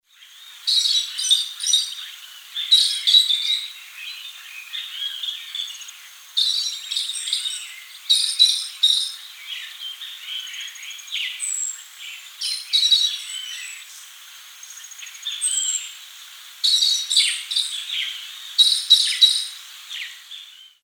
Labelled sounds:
Andean Slaty Thrush (Turdus nigriceps)
- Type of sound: song
- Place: Refugio Pykyry, Alo Parana, Paraguay
- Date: 2001-10-04